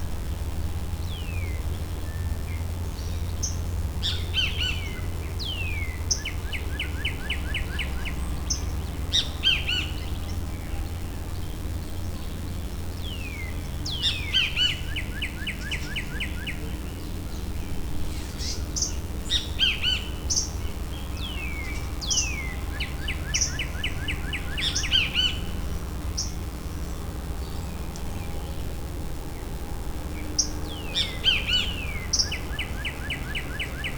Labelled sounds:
Arctic Warbler (Phylloscopus borealis)
- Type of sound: call